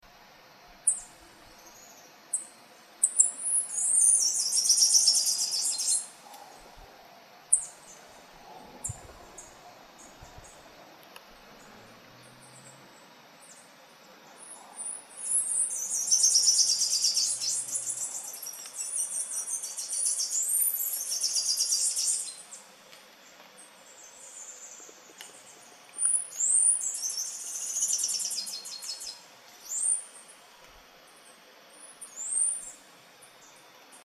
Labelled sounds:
Choco Brushfinch (Atlapetes crassus)
- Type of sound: song
- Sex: male
- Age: adult
- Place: Mindo, Pichincha, Ecuador
- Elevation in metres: 2050
- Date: 2020-02-20 07:30